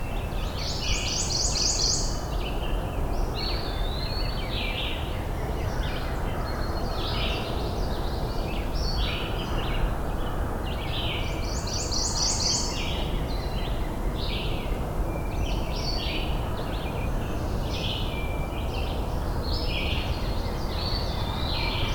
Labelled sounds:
Prothonotary Warbler (Protonotaria citrea)
- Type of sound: song
- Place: Michigan, Chelsea SGA, United States
- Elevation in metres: 250
- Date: 2008-05-23 8:30